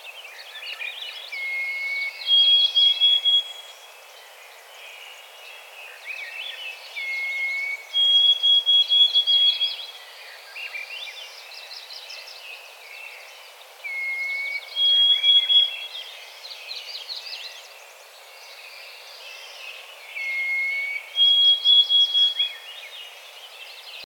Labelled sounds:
White-throated Sparrow (Zonotrichia albicollis)
- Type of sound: song